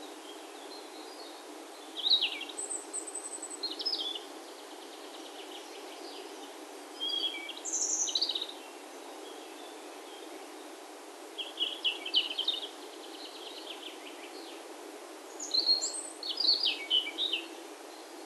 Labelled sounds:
European Robin (Erithacus rubecula)
- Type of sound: song